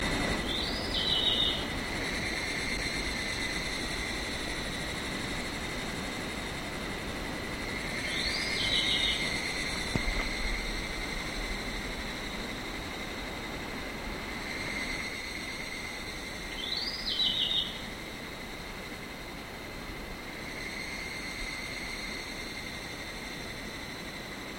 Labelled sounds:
Pale-throated Wren-Babbler (Spelaeornis kinneari)
- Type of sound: song
- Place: Tonkin; Fansipan Mts., near Sapa, O Qui Ho, Vietnam
- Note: Previously published on AVoCet as AV5607. Certainty: 100%. ID determined by: not specifically indicated; recordist normally sees birds recorded and indicates if any question; matches description and sonogram in Birds of South Asia. GPS: estimate from Google Earth. Recorded October 22-24, 1997